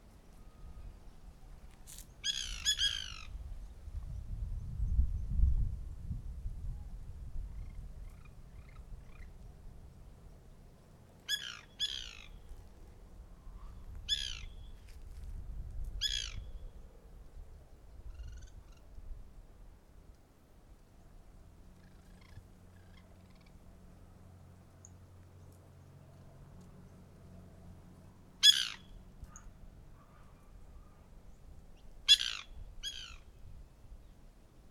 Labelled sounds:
White Woodpecker (Melanerpes candidus)
- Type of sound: song
- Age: adult
- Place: Piedras Blancas, La Paz Department, Entre Ríos, Entre Rios, Argentina
- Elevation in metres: 20
- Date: 2022-02-23 08:30